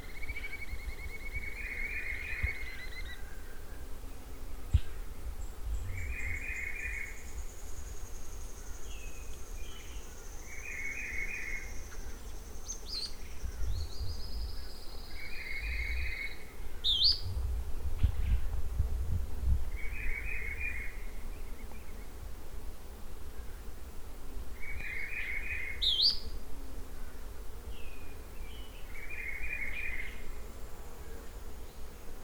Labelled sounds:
Greenish Elaenia (Myiopagis viridicata)
- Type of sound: song